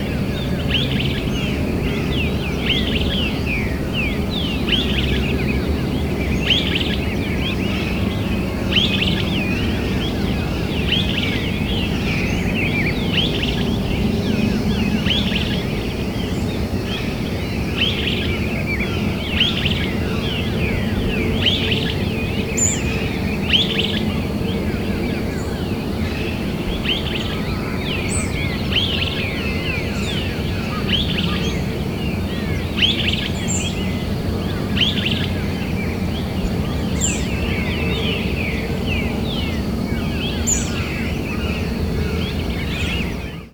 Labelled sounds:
Variegated Flycatcher (Empidonomus varius)
- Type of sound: call